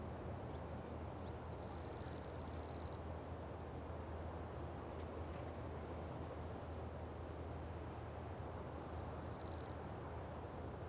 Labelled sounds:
Western Yellow Wagtail (Motacilla flava)
- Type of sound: aberrant, call, flight call
- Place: Grenen, Skagen, Frederikshavn Municipality, North Denmark Region, Denmark
- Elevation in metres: 0
- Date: 2022-05-16 11:00
- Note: flock of migrating birds